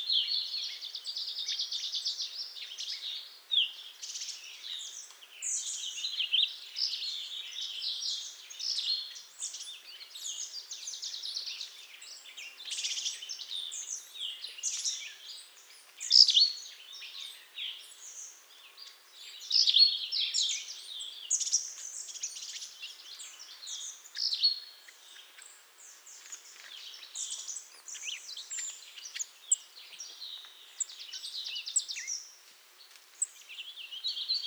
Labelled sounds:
Mexican Chickadee (Poecile sclateri)
- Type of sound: call